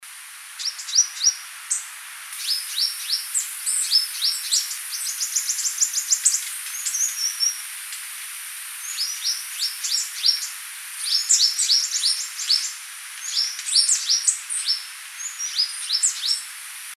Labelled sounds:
Grey-throated Sunbird (Anthreptes griseigularis)
- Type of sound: call
- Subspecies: griseigularis
- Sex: male
- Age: adult
- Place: Near waterfall trail, Samar National Park, Eastern Visayas, Philippines
- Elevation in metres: 190
- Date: 2020-02-22 12:31